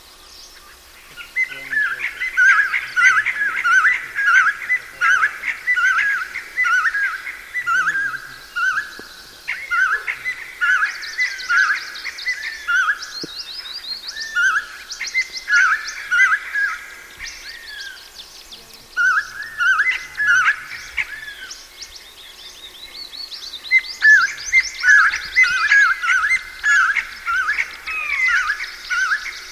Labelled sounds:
Giant Laughingthrush (Ianthocincla maxima)
- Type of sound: call, song
- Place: Baxi Forest, Sichuan Sheng, China
- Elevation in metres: 3000
- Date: 2015-06-01 09:30